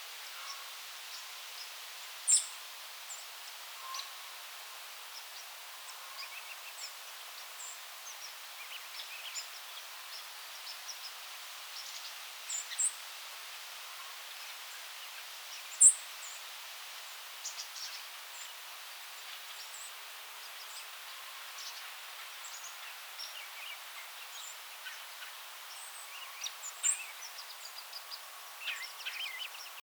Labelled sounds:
Red Fox Sparrow (Passerella iliaca)
- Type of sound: flight call